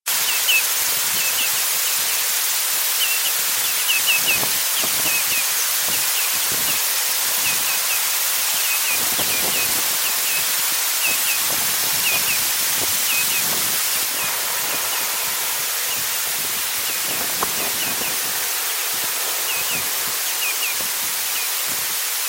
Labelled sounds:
Lesser Yellowlegs (Tringa flavipes)
- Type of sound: call
- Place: Parker River National Wildlife Refuge, Plum Island, Essex County, Massachusetts, United States
- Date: 2015-08-15 19:05